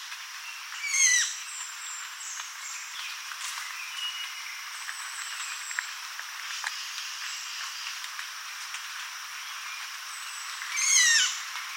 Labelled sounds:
Streak-breasted Bulbul (Hypsipetes siquijorensis)
- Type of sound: call
- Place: Tabunan Forest, Cebu, Central Visayas, Philippines
- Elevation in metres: 500
- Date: 2016-05-15 08:30